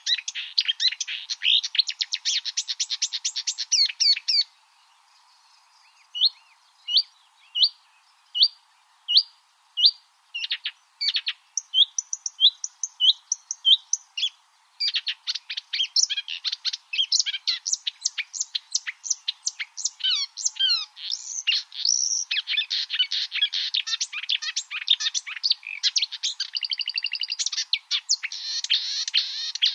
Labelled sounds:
Marsh Warbler (Acrocephalus palustris)
- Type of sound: song